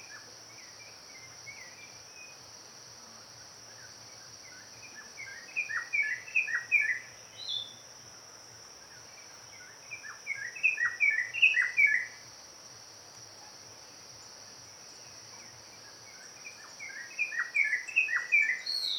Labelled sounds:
Rüppell's Robin-Chat (Cossypha semirufa)
- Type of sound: song